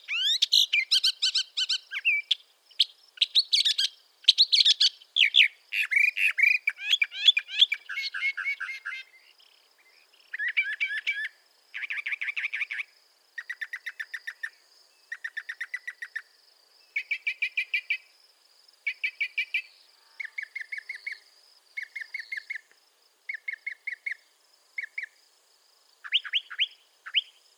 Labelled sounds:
Northern Mockingbird (Mimus polyglottos)
- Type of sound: song